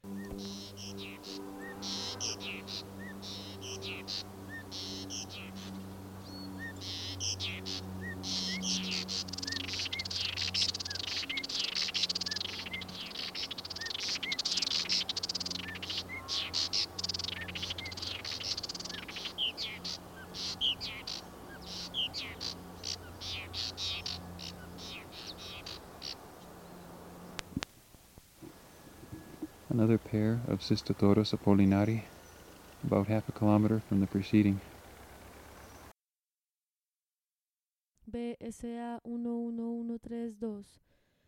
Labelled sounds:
Apolinar's Wren (Cistothorus apolinari)
- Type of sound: duet
- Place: Cundinamarca, Bogotá D.C., Parque La Florida, Colombia
- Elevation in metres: 2600
- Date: 2004-01-22